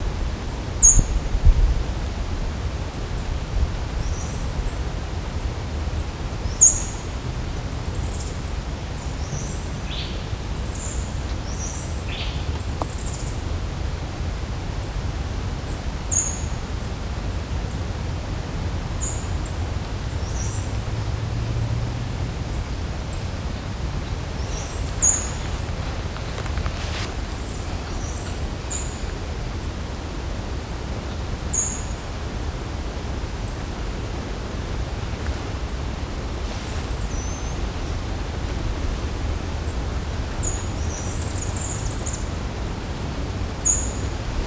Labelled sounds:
Yellowish Flycatcher (Empidonax flavescens)
- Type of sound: call
- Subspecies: salvini
- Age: adult
- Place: Guatemala City, Santa Catarina Pinula, Guatemala
- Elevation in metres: 1900
- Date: 2019-07-08 06:45
- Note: Forested area (cypress, pine); bird perched at mid-level, calling